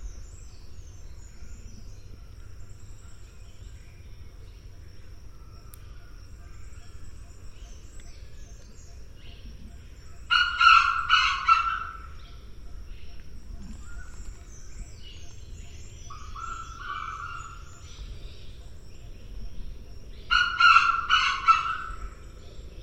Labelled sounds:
Grey Junglefowl (Gallus sonneratii)
- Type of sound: call